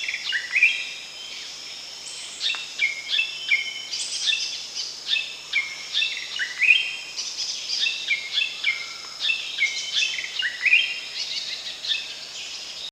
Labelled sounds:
Spotted Fantail (Rhipidura perlata)